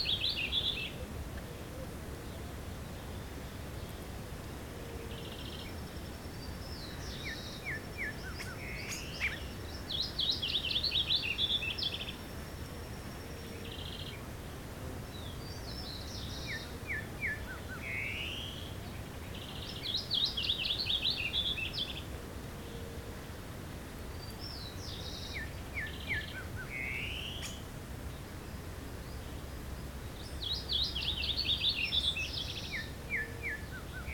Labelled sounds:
Southern Yellowthroat (Geothlypis velata)
- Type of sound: song